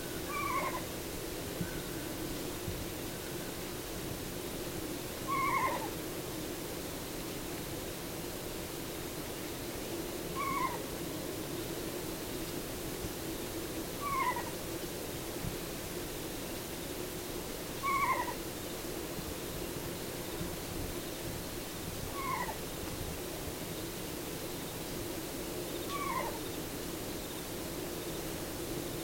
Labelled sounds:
Western Screech Owl (Megascops kennicottii)